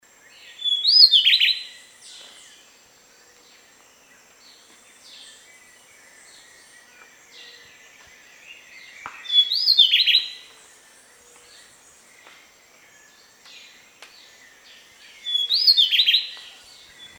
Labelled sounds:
Speckle-breasted Wren (Pheugopedius sclateri)
- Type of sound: Song
- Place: Ayampe river valley, Ecuador
- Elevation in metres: 19
- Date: 2009-02-20